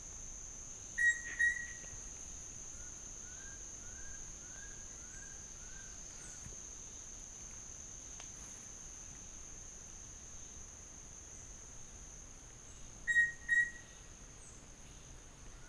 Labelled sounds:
Rufous-breasted Antthrush (Formicarius rufipectus)
- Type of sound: song
- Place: Fortuna Forest Reserve, Chiriquí, Panama
- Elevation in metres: 1000
- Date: 2017-05-01 08:24